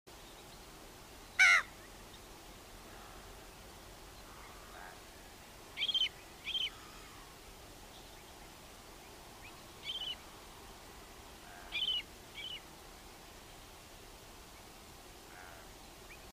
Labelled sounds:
Slender-billed Gull (Chroicocephalus genei)
- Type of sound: begging call, call
- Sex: female, male
- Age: juvenile
- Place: salinas de bonanza, sanlúcar de barrameda, cádiz, andalucía, Spain
- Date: 2016-08-07